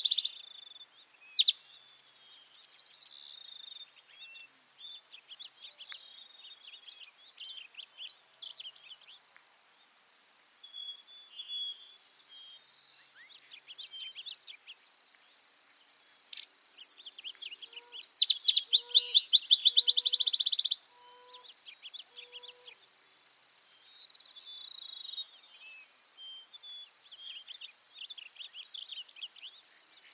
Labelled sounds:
Botteri's Sparrow (Peucaea botterii)
- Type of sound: song